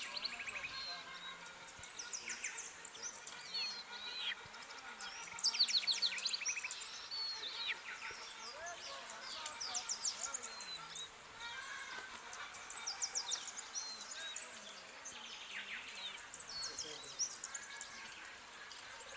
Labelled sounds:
Large-billed Seed Finch (Sporophila crassirostris)
- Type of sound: song